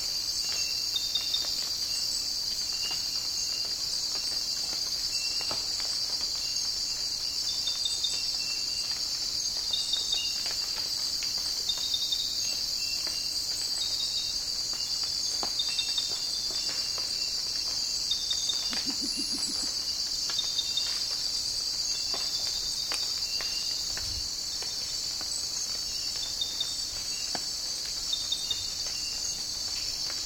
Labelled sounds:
Spectacled Owl (Pulsatrix perspicillata)